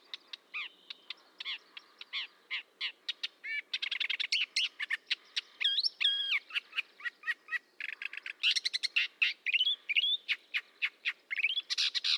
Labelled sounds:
Thick-billed Warbler (Arundinax aedon)
- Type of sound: song